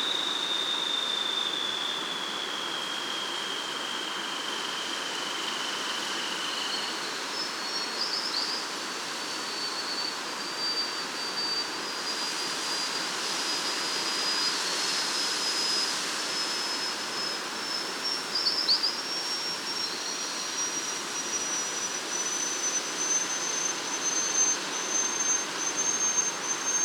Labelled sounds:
Yellow-bellied Bush Warbler (Horornis acanthizoides)
- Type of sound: song